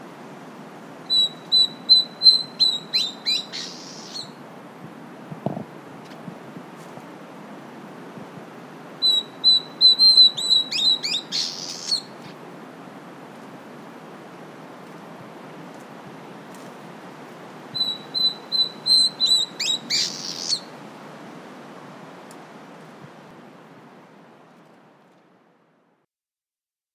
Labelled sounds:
Ochre-rumped Antbird (Drymophila ochropyga)
- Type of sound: song
- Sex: female
- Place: Parque do Zizo, Sao Paulo State, Brazil
- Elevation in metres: 700
- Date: 2016-09-06 16:00